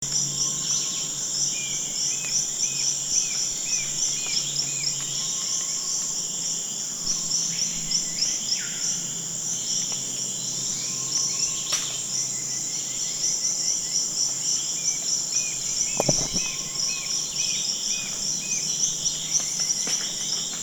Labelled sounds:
Sclater's Antwren (Myrmotherula sclateri)
- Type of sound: song
- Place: Cujubim, Rondônia, Brazil
- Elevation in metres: 110
- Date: 2014-11-05 08:30